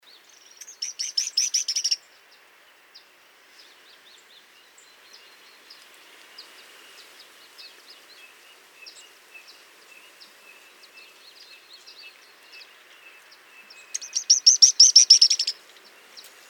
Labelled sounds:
Stripe-crowned Spinetail (Cranioleuca pyrrhophia)
- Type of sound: song
- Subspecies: pyrrhophia
- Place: Barra do Quaraí, Brazil
- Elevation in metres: 50
- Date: 2004-08-26 10:31